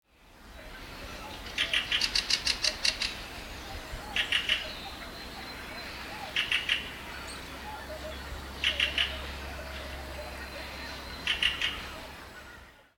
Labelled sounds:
Fieldfare (Turdus pilaris)
- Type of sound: call
- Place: Haeska, Matsalu National Park, Estonia
- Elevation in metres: 10
- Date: 2016-04-17 05:32